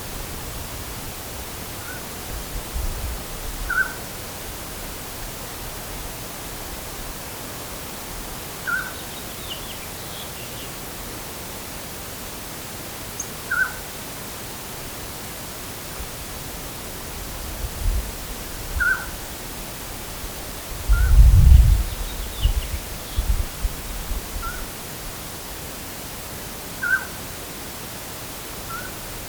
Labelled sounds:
Mountain Quail (Oreortyx pictus)
- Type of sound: call